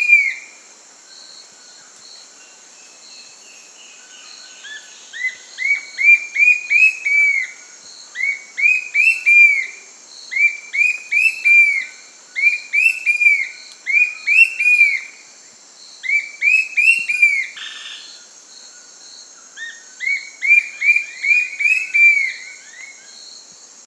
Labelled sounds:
Citron-bellied Attila (Attila citriniventris)
- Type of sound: song